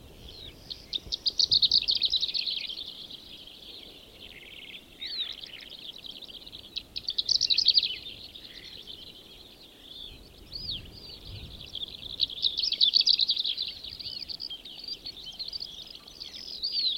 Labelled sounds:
Greater Short-toed Lark (Calandrella brachydactyla)
- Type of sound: song
- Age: adult
- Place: Campo de Belchite (near Codo), Zaragoza, Aragon, Spain
- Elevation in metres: 240
- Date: 2023-05-21 07:30